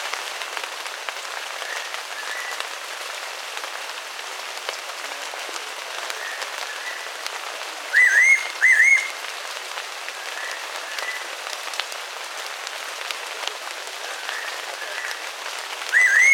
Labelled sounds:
Fairy Pitta (Pitta nympha)
- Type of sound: song